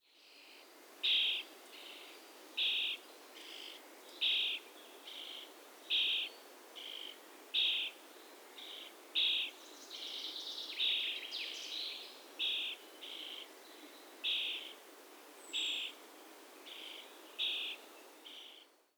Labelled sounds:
Common Starling (Sturnus vulgaris)
- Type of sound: begging call
- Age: nestling
- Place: ROD Browarnik (near Tychy), Tychy, śląskie, Poland
- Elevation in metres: 260
- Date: 2020-05-13 19:10
- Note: Deciduous forest, high pass filter 300 Hz 48 dB, ZOOM H1n